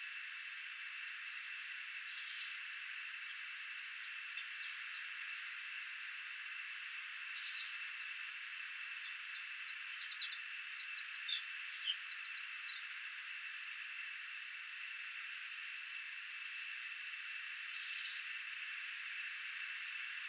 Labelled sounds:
Eurasian Blue Tit (Cyanistes caeruleus)
- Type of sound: song